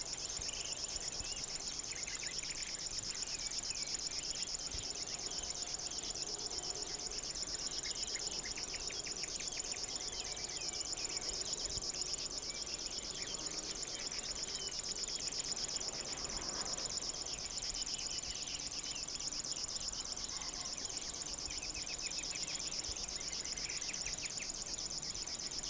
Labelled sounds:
River Warbler (Locustella fluviatilis)
- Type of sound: song